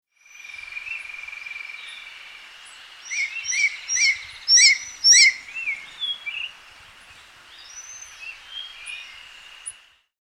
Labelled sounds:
Great Thrush (Turdus fuscater)
- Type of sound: call
- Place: Jardin, Antioquia, Colombia
- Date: 2011-02-06 06:30